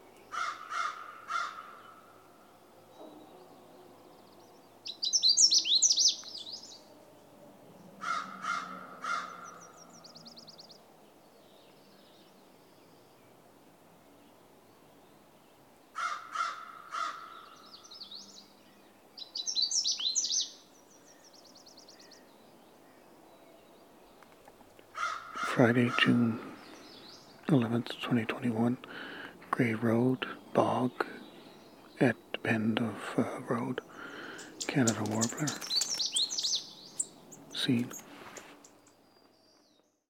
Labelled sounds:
Canada Warbler (Cardellina canadensis)